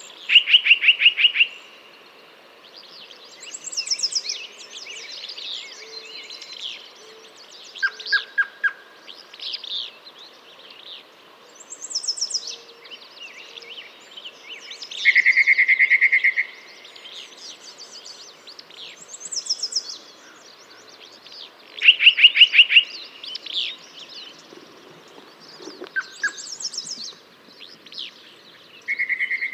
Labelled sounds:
Yellow-breasted Chat (Icteria virens)
- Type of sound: song